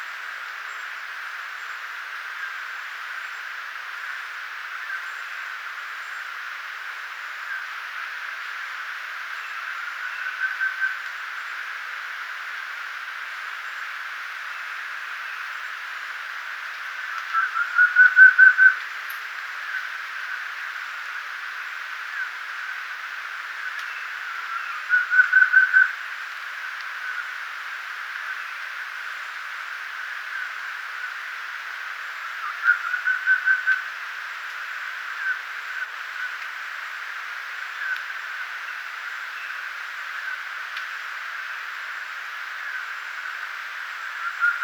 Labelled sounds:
Thicket Antpitta (Hylopezus dives)
- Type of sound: song